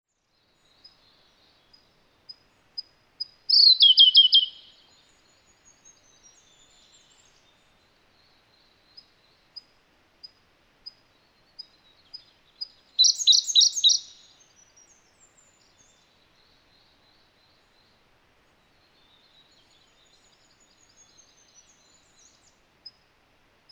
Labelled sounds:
Siberian Blue Robin (Larvivora cyane)
- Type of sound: song
- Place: Road to Teplie Ozera, Irkutsk Oblast, Russian Federation
- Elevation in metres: 480
- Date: 2017-06-21 07:45
- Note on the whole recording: Songs from a bird singing high and hidden in a tall birch in an open stand of birches